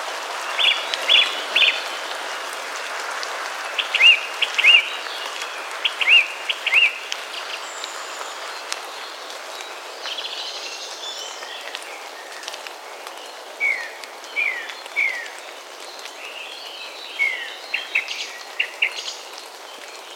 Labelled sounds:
Song Thrush (Turdus philomelos)
- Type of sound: song